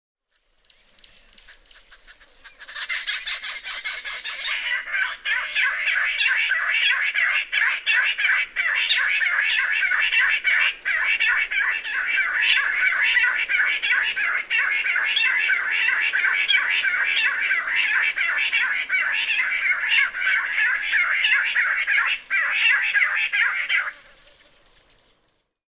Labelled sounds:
Dusky Babbler (Turdoides tenebrosa)
- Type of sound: song
- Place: Murchison falls National Park, Uganda
- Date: 2022-06-16 16:00